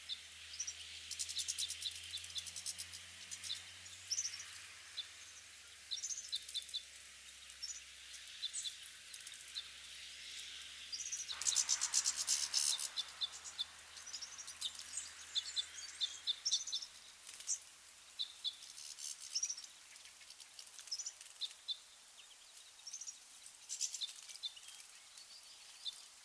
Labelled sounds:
European Serin (Serinus serinus)
- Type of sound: call